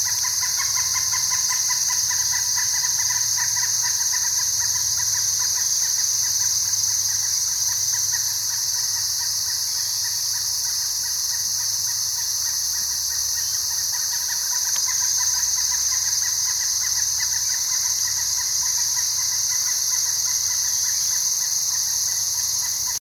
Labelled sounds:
Pileated Woodpecker (Dryocopus pileatus)
- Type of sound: call